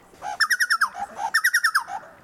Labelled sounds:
Chucao Tapaculo (Scelorchilus rubecula)
- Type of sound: song
- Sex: male
- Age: adult
- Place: San Carlos de Bariloche, Bariloche, Río Negro, Argentina
- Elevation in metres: 900
- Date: 2019-12-13 10:30
- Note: Apologies for annoying sounds of homo sapiens